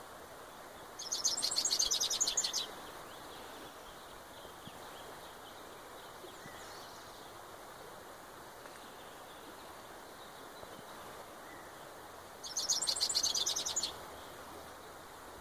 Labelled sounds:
Rufous-crowned Sparrow (Aimophila ruficeps)
- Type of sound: song
- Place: Silver City, Grant County, New Mexico, United States
- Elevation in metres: 1300
- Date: 2016-05-23 07:30
- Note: Singing atop a tree on a rocky bluff next to road. Amplified